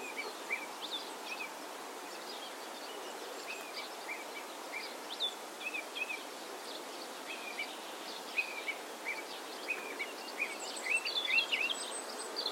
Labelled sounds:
Eurasian Blackcap (Sylvia atricapilla)